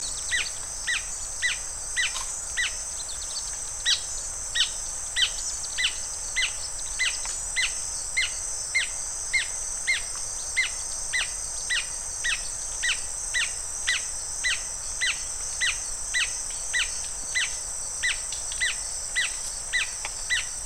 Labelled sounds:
Paradise Jacamar (Galbula dea)
- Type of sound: song
- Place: Alta Floresta area, Mato Grosso, Brazil
- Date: 2005-07-21 16:00
- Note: ID certainty 100%. (Archiv. tape 372 side B track 24 seq. B)